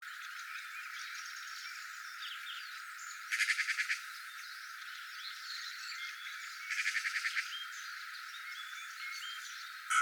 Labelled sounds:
Eurasian Magpie (Pica pica)
- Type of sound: alarm call
- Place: Cheboksary, gorod Cheboksary, Республика Чувашская - Чувашия, Russian Federation
- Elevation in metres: 190
- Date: 2014-04-15 08:30